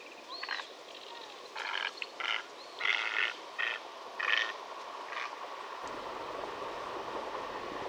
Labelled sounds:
Great Egret (Ardea alba)
- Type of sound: call, flight call, low dry calls
- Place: Tähtvere Parish, Tartu maakond, Estonia
- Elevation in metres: 30
- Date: 2020-07-06 21:00